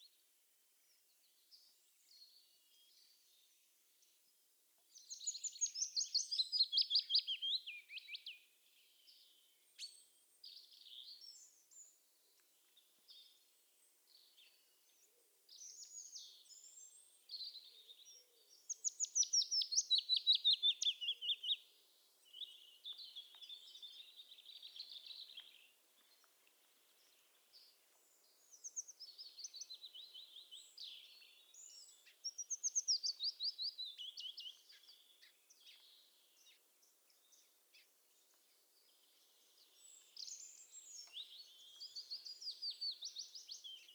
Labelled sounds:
Willow Warbler (Phylloscopus trochilus)
- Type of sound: song